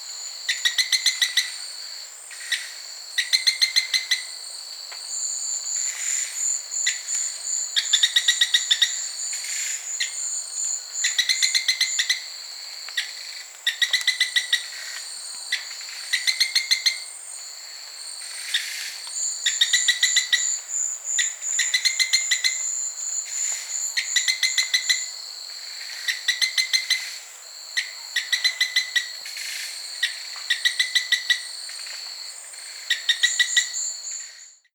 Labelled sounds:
White-eyed Tody-Tyrant (Hemitriccus zosterops)
- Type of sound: call
- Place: Parque Nacional Yasuní, Orellana, Ecuador
- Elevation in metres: 240
- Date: 2019-06-08 09:00